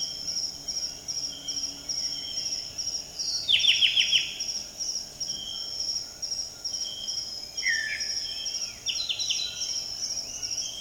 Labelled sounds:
Lawrence's Thrush (Turdus lawrencii)